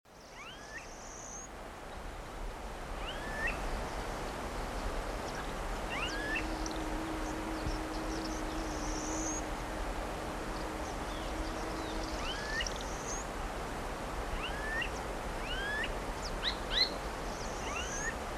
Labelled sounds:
Smooth-billed Ani (Crotophaga ani)
- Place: Quebrada San José / Río Toche, Colombia
- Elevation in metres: 2742
- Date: 1998-07-20